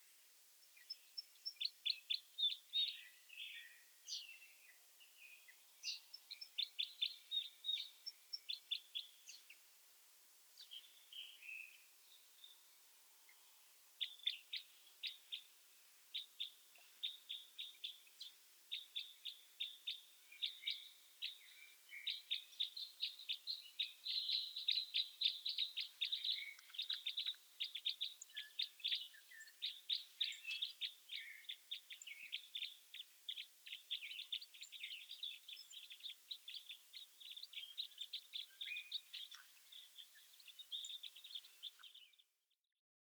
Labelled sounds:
Red Crossbill (Loxia curvirostra)
- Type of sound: song